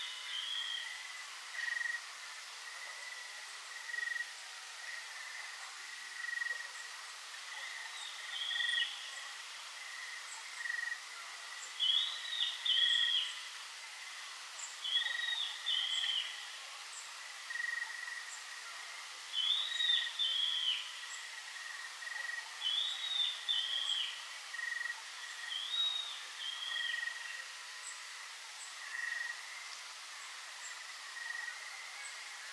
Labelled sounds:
Montane Nightjar (Caprimulgus poliocephalus)
- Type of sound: song